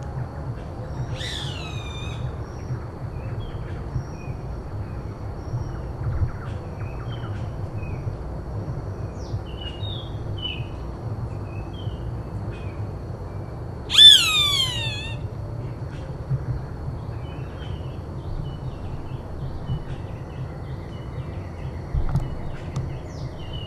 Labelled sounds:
Roadside Hawk (Rupornis magnirostris)
- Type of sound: call